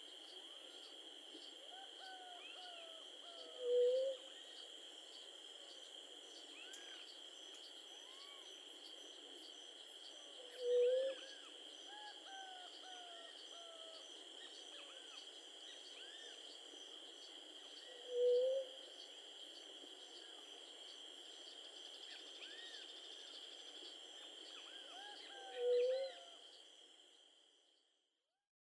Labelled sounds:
White-tipped Dove (Leptotila verreauxi)
- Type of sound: song